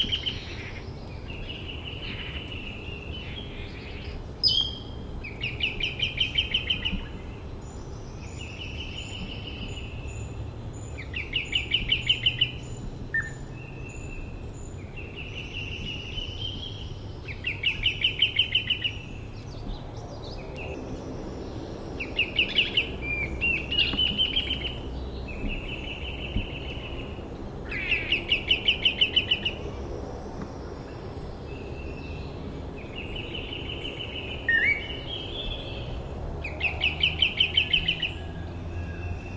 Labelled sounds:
Dusky Antbird (Cercomacroides tyrannina)
- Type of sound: song